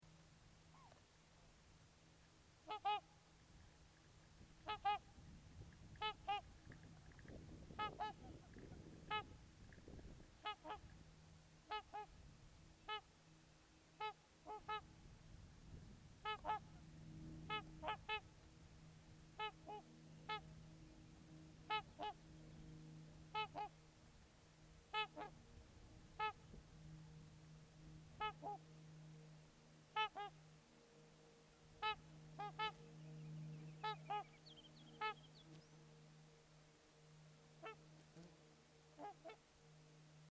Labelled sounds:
Trumpeter Swan (Cygnus buccinator)
- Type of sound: call
- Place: Beluga--North Bog, Kenai Peninsula Borough, Alaska, United States
- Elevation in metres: 40
- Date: 2015-05-06 09:30